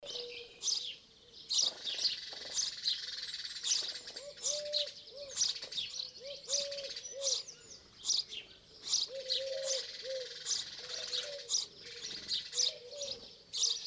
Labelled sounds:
Eurasian Tree Sparrow (Passer montanus)
- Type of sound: call, flight call
- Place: Ryedale District (near Helperthorpe), North Yorkshire, England, United Kingdom
- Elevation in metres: 80
- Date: 2013-06-13 06:20